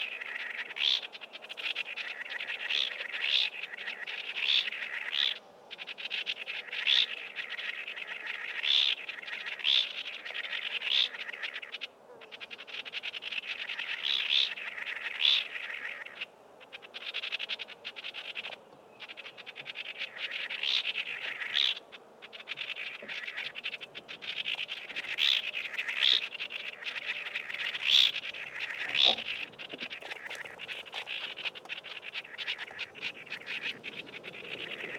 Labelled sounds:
Cape Batis (Batis capensis)
- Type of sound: call